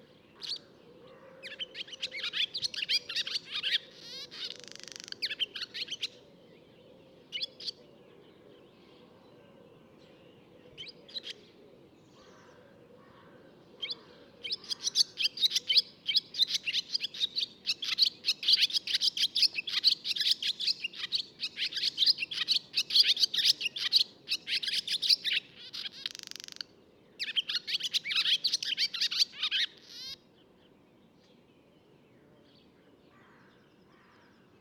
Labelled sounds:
Barn Swallow (Hirundo rustica)
- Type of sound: song